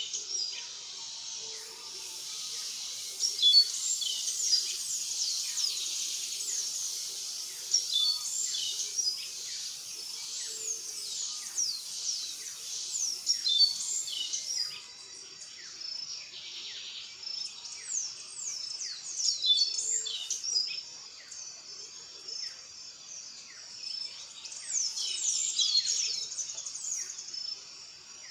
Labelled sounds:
Orange-billed Nightingale-Thrush (Catharus aurantiirostris)
- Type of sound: song